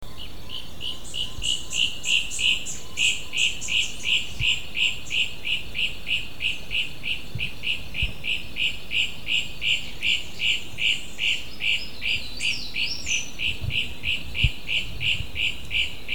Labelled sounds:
Black-billed Scythebill (Campylorhamphus falcularius)
- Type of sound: call, song
- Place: Parque Estadual Mata dos Godoy, Londrina, Parana, Brazil
- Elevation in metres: 600
- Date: 2010-08-19 10:08